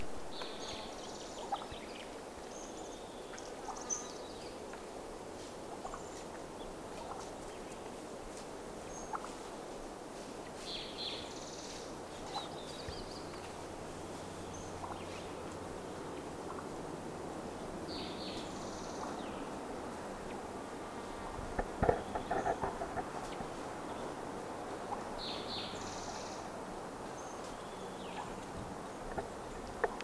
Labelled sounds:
Wild Turkey (Meleagris gallopavo)
- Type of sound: call
- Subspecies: merriami
- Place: Pinery Canyon, Cochise County, Arizona, United States
- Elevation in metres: 2100
- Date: 2016-05-21 08:30